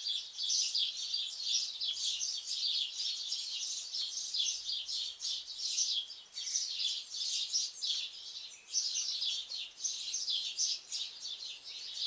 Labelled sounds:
House Sparrow (Passer domesticus)